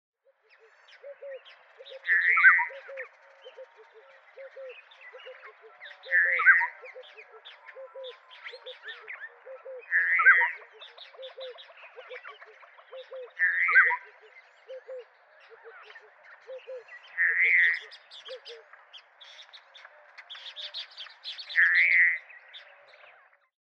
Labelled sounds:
Slate-colored Boubou (Laniarius funebris)
- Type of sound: song
- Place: Road from Goba to Sof Omar, Ethiopia
- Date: 2015-12-11 8:00